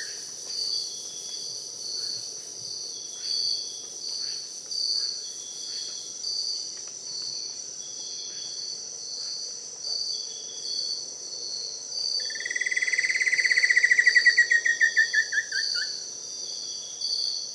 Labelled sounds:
Buff-throated Woodcreeper (Xiphorhynchus guttatus)
- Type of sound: song